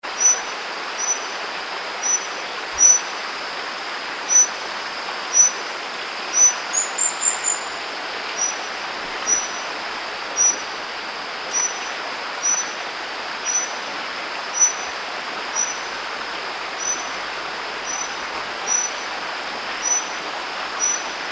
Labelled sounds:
Slaty-backed Forktail (Enicurus schistaceus)
- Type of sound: song
- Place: Narphung, Trashigang, Bhutan
- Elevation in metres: 2100
- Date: 2012-11-21 12:30
- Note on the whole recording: Single bird in a stony river bed below the road. Each single high note was accompanied by it raising its tail and turning its body on the rock it was on and when it would fly to another rock in the river it would sing the four note song